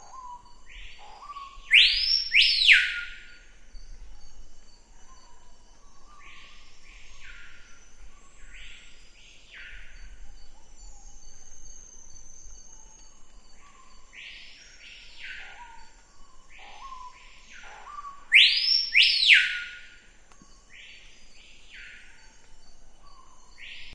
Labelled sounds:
Screaming Piha (Lipaugus vociferans)
- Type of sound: song